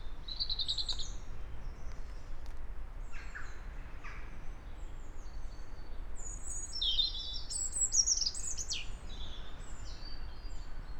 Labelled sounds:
European Robin (Erithacus rubecula)
- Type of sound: song